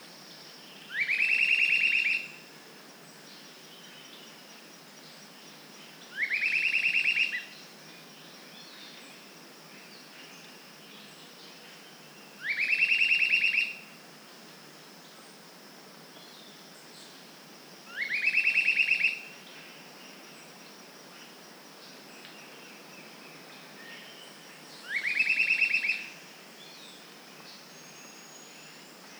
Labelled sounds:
Grey-hooded Attila (Attila rufus)
- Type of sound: alarm call